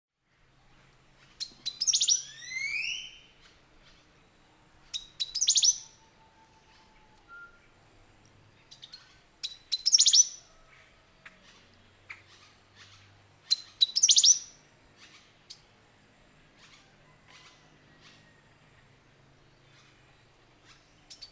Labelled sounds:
Cabanis's Wren (Cantorchilus modestus)
- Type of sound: song
- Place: Cala Lodge, Monteverde, Provincia de Puntarenas, Costa Rica
- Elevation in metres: 1400
- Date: 2017-07-24 05:54
- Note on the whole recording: Song phrases from a pair in a dense thicket in a garden. First one individual (presumably the male) sings, then the female begins to sing at 1:32, then they sing a duet at 1:52. Some low-end filtering applied to mitigate traffic noise